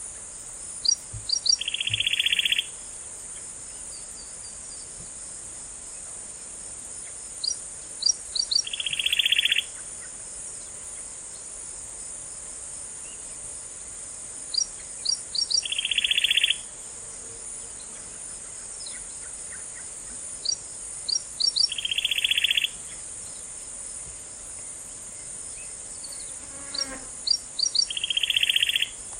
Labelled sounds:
Dja River Scrub Warbler (Bradypterus grandis)
- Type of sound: song
- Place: Bakoumba, Lekoko, Haut-Ogooue, Gabon
- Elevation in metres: 550
- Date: 2021-08-14 16:39
- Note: In a sedges swamp 2 individuals observed, one singing